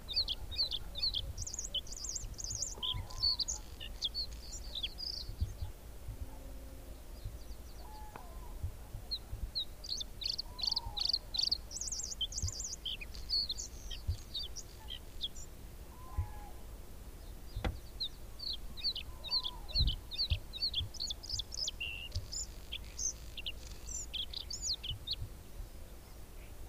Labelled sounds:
Bluethroat (Luscinia svecica)
- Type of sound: song
- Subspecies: cyanecula
- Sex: male
- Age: adult
- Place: Gmina Koniecpol, częstochowski, śląskie, Poland
- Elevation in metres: 220
- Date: 2020-03-28 10:00